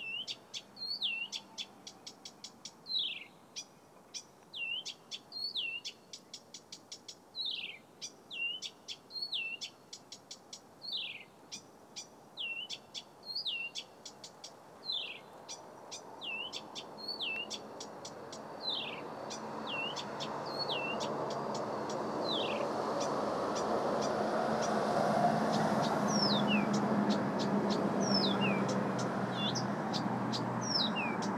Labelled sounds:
Blyth's Reed Warbler (Acrocephalus dumetorum)
- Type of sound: song